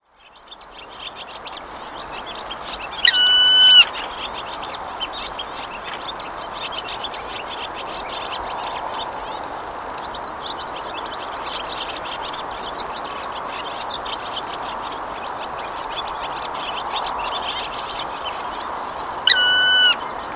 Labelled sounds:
Black Woodpecker (Dryocopus martius)
- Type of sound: call
- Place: Friskalanlahden lintutorni (near Turku), Åbo, Southwest Finland, Finland
- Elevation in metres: 0
- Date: 2019-05-07 16:00